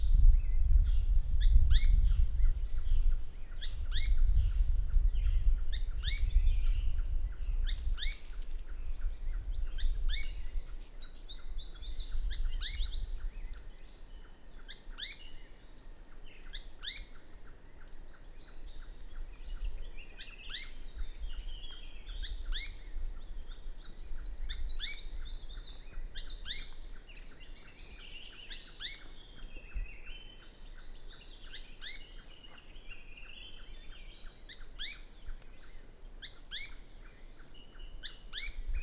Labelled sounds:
Azara's Spinetail (Synallaxis azarae)
- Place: Villamaría, Caldas, Colombia
- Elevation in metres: 2700
- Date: 2021-01-15 06:00